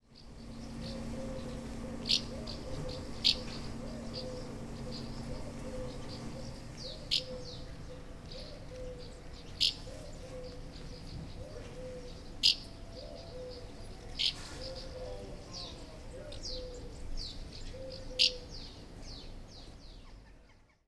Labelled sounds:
Common House Martin (Delichon urbicum)
- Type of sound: call
- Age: nestling
- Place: Arrondissement de Niort (near Celles-sur-Belle), Deux-Sèvres, Nouvelle-Aquitaine, France
- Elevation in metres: 110
- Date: 2022-08-24 10:00
- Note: Calls from nestlings in a small urban colony